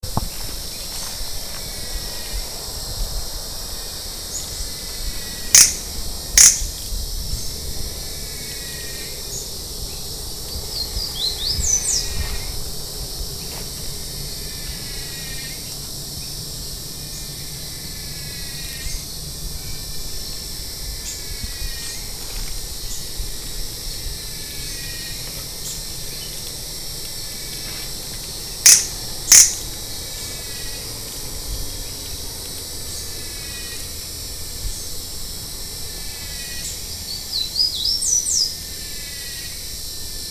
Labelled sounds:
Pin-tailed Manakin (Ilicura militaris)
- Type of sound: wing snapping
- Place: Reserva Biológica Municipal Poço D'Anta, Juiz de Fora, MG., Brazil
- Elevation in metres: 850
- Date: 2014-01-19 07:30